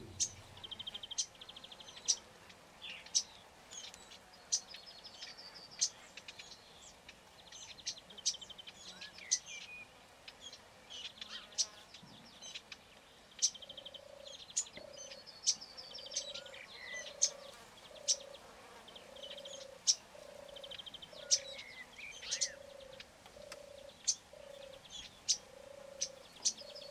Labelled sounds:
Cetti's Warbler (Cettia cetti)
- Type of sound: call
- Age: juvenile
- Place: Pontorson, Manche, Normandie, France
- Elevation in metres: 10
- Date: 2022-05-30 10:00